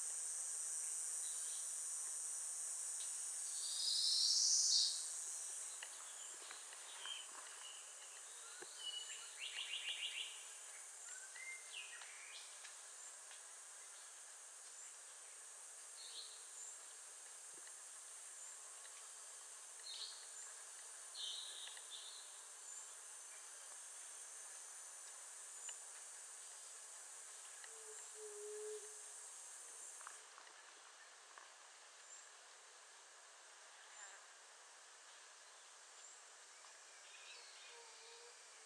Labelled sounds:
Tropical Parula (Setophaga pitiayumi)
- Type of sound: song